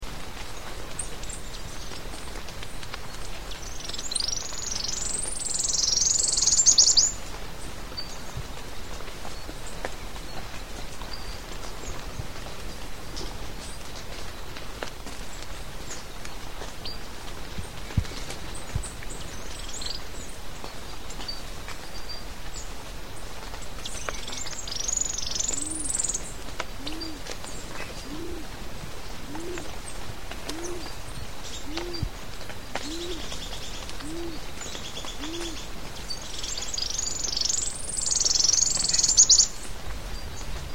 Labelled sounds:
Citrine Warbler (Myiothlypis luteoviridis)
- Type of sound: song
- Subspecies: euophrys
- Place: Cotapata Trail (behind the petrol station), La Paz, Bolivia
- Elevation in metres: 2950
- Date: 1993-11-08 7:30